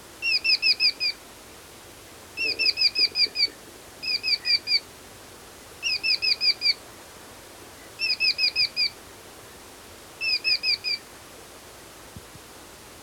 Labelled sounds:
Paramillo Tapaculo (Scytalopus canus)
- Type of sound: call